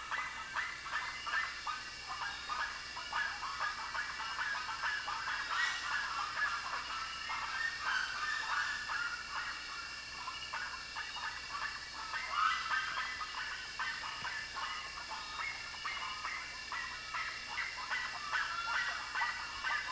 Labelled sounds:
Cauca Guan (Penelope perspicax)
- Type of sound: alarm call